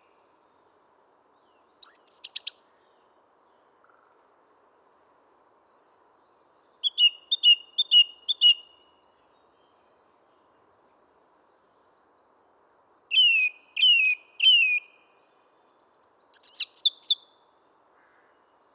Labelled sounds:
Song Thrush (Turdus philomelos)
- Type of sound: song